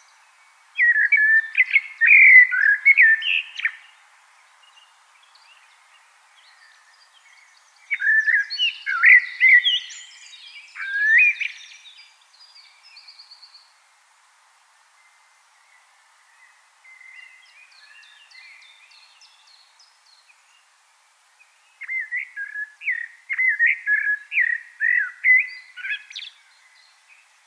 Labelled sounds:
Common Blackbird (Turdus merula)
- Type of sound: song